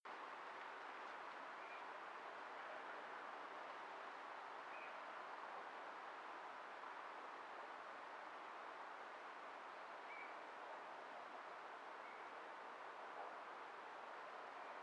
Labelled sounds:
Tawny Owl (Strix aluco)
- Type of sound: flight call
- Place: Arnhem, Arnhem, Gelderland, Netherlands
- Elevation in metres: 10
- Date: 2017-09-11 07:22
- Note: Never heard this call before